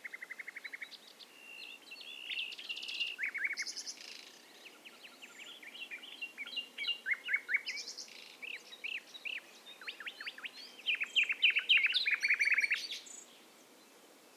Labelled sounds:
Common Nightingale (Luscinia megarhynchos)
- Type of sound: song